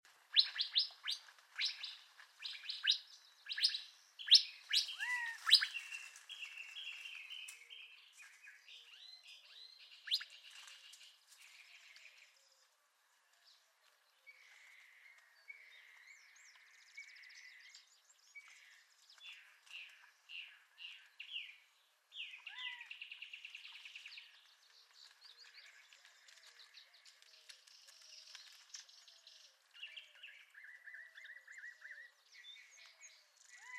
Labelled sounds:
Curve-billed Thrasher (Toxostoma curvirostre)
- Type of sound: call, several call types
- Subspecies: celsum
- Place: Silver Creek, Perilla Mountains, Cochise County, Arizona, United States
- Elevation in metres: 1300
- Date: 2020-04-11 09:17